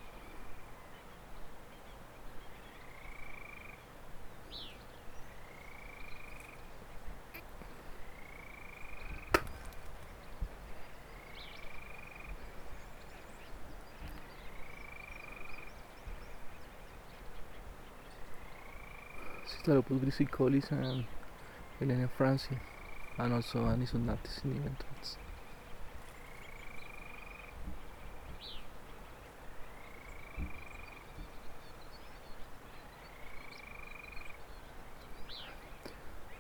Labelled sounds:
Pale-bellied Tapaculo (Scytalopus griseicollis)
- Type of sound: song